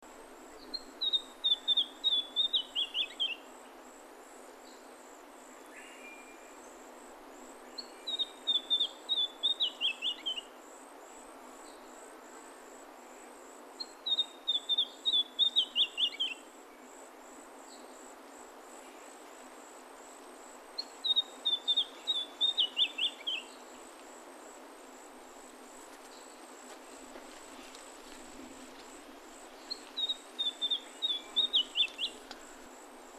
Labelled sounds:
Flame Robin (Petroica phoenicea)
- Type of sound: song
- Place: Tasman NP. TAS, Australia
- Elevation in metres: 30
- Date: 2009-11-07